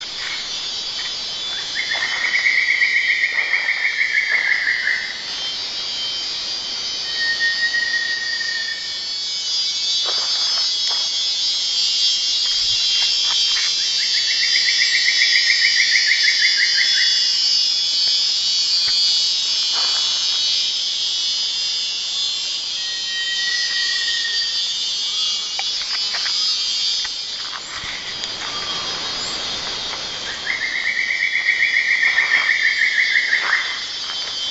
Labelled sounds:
Buff-throated Woodcreeper (Xiphorhynchus guttatus)
- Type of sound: song
- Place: Puerto Ayacucho, Raudal Atures, Rio Orinoco, Amazonas, Venezuela
- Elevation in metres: 40
- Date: 2011-03-24 06:00